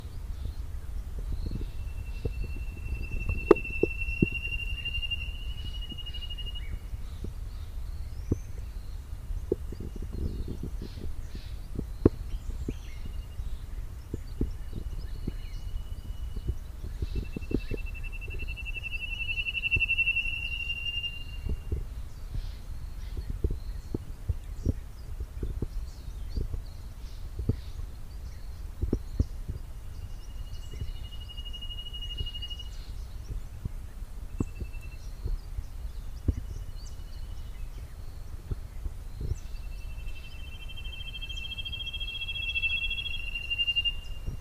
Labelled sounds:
Trilling Cisticola (Cisticola woosnami)
- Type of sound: call
- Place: Mutinondo Wilderness area, Northern Province, Zambia
- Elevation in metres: 1500
- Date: 2016-03-27 10:30
- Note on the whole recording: Several birds singing against each other